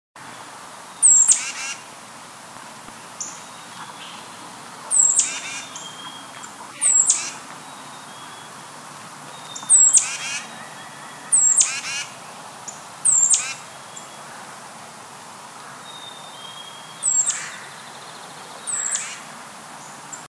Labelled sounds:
Tufted Titmouse (Baeolophus bicolor)
- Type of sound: call
- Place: Silver Springs State Park, Kendall County, Illinois, United States
- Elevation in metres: 200
- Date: 2016-04-16 08:14
- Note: Chickadee-like calls